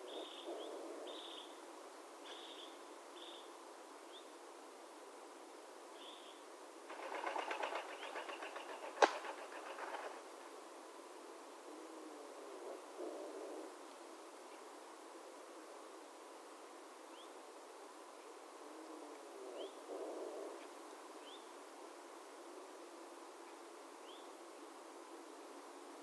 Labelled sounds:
Common Wood Pigeon (Columba palumbus)
- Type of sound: song